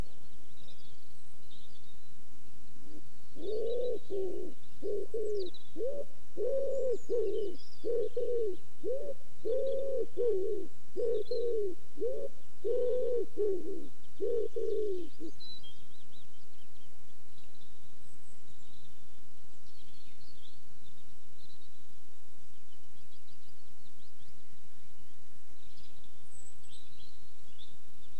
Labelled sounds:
Common Wood Pigeon (Columba palumbus)
- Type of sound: song
- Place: Ireland (near Buttevant), Cork, County Cork, Ireland
- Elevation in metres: 90
- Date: 2021-04-13 10:00